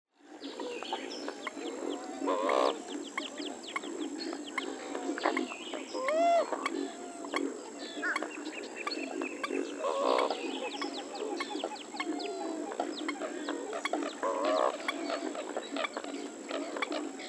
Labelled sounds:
Purple Gallinule (Porphyrio martinica)
- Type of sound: call
- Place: Orlando Wetlands, Christmas, Orange County, Florida, United States
- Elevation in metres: 0
- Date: 2014-03-23 10:19
- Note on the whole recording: numerous coots and frogs in background, including a loudly calling nearby coot